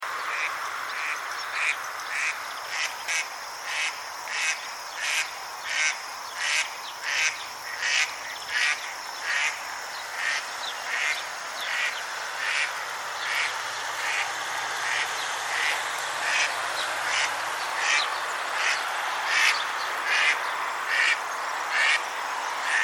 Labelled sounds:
Mallard (Anas platyrhynchos)
- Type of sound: flight call
- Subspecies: platyrhynchos
- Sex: female
- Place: San Pedro de Alcantara, Malaga, Andalucia, Spain
- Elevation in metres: 12
- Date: 2009-05-16 20:10
- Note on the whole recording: Flying with its pair